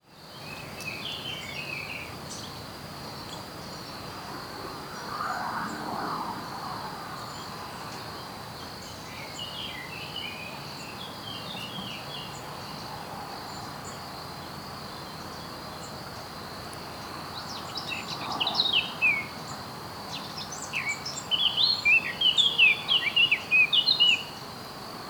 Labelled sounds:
Eurasian Blackcap (Sylvia atricapilla)
- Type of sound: song
- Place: Ribeira da Assêca - Ponte São Domingos, Tavira, Faro, Portugal
- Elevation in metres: 10
- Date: 2022-07-11 07:45